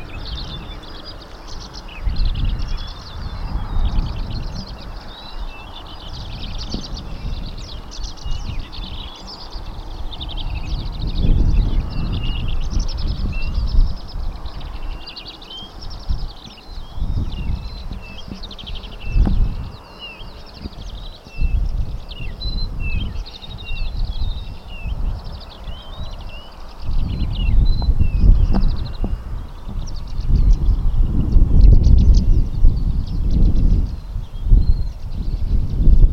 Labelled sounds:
Melodious Lark (Mirafra cheniana)